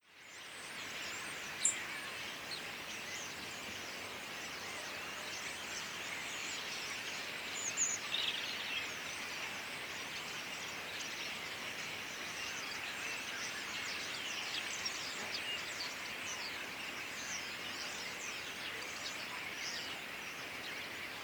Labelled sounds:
Song Thrush (Turdus philomelos)
- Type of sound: call
- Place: Iles du Frioul, Marseille, Bouches-du-Rhône, Provence-Alpes-Côte d'Azur, France
- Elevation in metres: 10
- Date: 2015-10-31 12:30
- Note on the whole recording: High-pass filter (500Hz, 6dB)